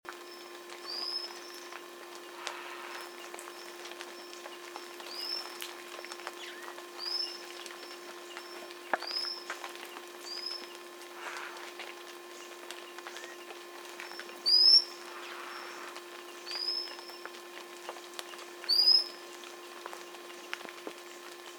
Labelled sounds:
White-capped Redstart (Phoenicurus leucocephalus)
- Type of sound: call
- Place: Mishmi Hills nr Muyudia Pass, Arunachal Pradesh, India
- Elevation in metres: 2680
- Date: 2013-04-10 08:33